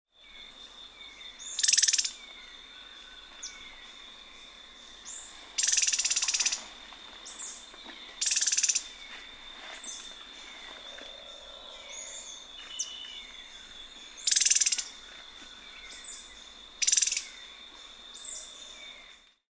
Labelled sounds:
Foothill Stipplethroat (Epinecrophylla spodionota)
- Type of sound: call
- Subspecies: spodionota
- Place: Wildsumaco, 5km NW Guagua Sumaco, Napo, Ecuador
- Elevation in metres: 1450
- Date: 2011-01-30 6:45
- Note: Natural vocalization. Secondary forest